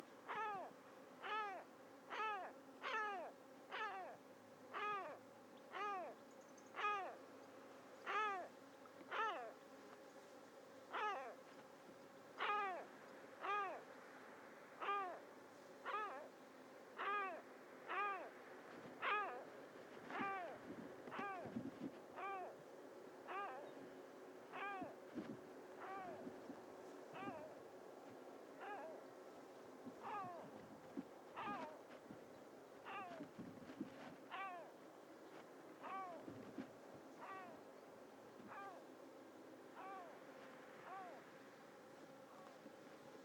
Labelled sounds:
Great Black-backed Gull (Larus marinus)
- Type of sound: flight call
- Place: Carne, Wexford, County Wexford, Ireland
- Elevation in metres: 0
- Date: 2022-06-20 07:30